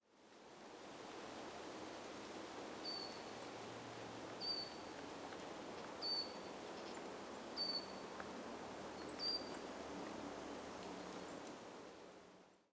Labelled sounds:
Coal Tit (Periparus ater)
- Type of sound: call
- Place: Gmina Wyry (near Wyry), Powiat mikołowski, Śląskie, Poland
- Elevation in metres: 260
- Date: 2020-10-04 17:01
- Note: Pine forest, ME 66, ZOOM H5